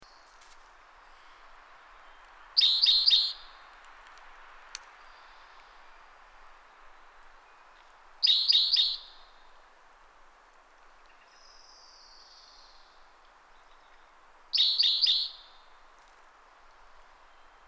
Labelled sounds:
Spotted Towhee (Pipilo maculatus)
- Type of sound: song
- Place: East Sooke Park, Aylard Farm, Vancouver Island, BC, Canada
- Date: 2013-04-20 08:40